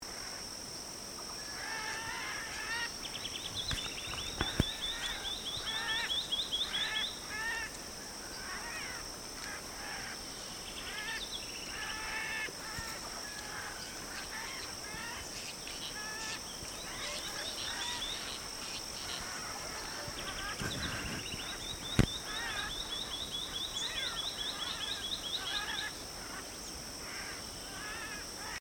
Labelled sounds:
Military Macaw (Ara militaris)
- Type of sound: call
- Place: Narupa, Loreto Road km 1, Ecuador
- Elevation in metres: 1400
- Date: 0000-12-17